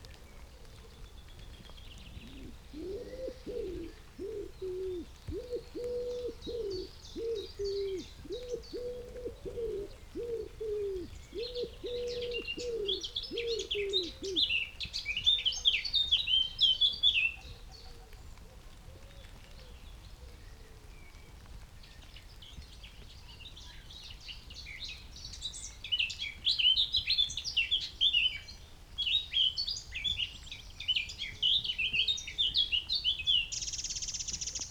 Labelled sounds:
Eurasian Blackcap (Sylvia atricapilla)
- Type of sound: song